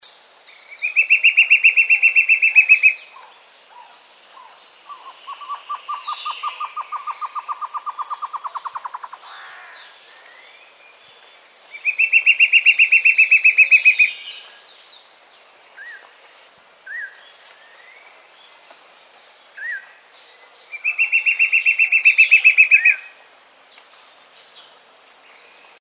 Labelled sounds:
Western Fire-eye (Pyriglena maura)
- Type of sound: song
- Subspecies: pacifica
- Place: Rio Palenque, Patricia Pilar, Pichincha, Ecuador
- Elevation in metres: 250
- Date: 2001-07-30 06:45